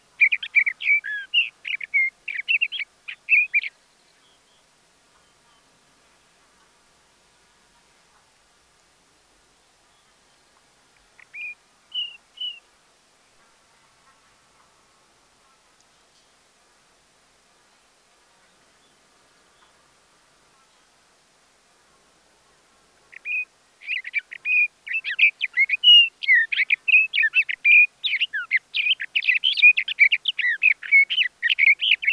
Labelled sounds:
Sage Thrasher (Oreoscoptes montanus)
- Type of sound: song